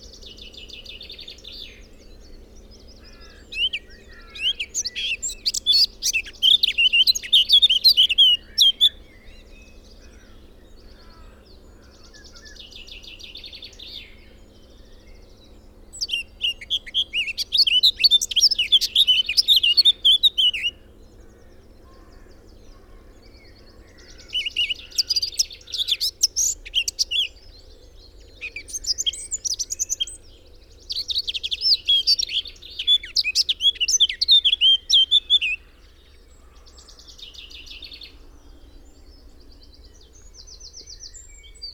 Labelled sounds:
Eurasian Blackcap (Sylvia atricapilla)
- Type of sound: song